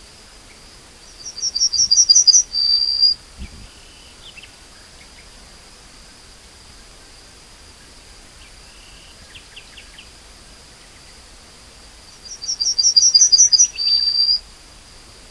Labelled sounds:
Yellowhammer (Emberiza citrinella)
- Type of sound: song